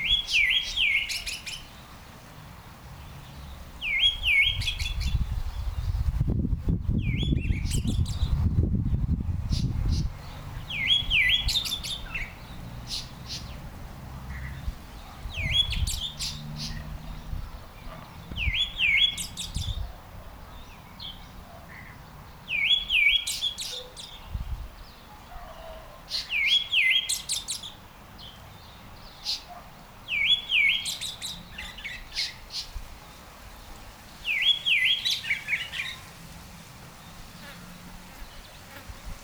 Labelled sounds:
Karoo Thrush (Turdus smithi)
- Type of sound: song